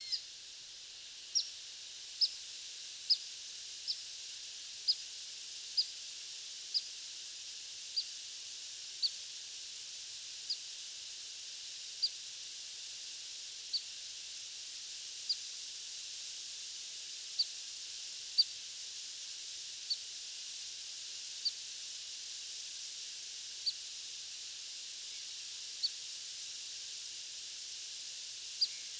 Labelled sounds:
Black Phoebe (Sayornis nigricans)
- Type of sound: call
- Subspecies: nigricans
- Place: Аројо Секо, Xico, Veracruz, Mexico
- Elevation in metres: 1400
- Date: 2021-01-14 07:00